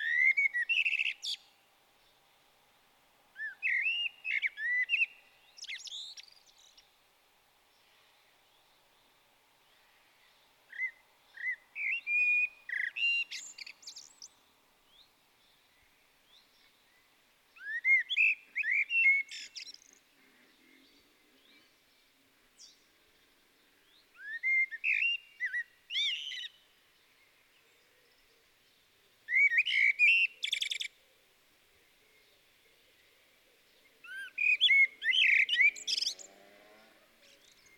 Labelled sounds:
Common Blackbird (Turdus merula)
- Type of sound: song